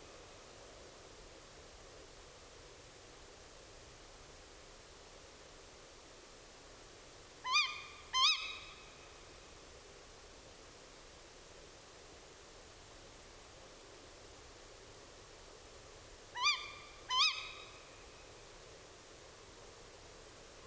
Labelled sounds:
Tawny Owl (Strix aluco)
- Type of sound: duet